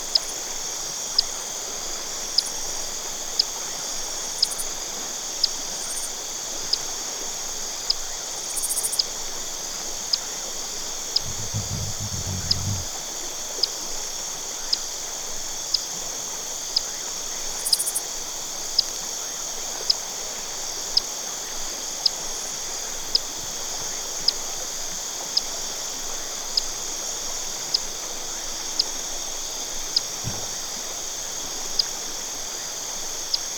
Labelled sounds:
Ladder-tailed Nightjar (Hydropsalis climacocerca)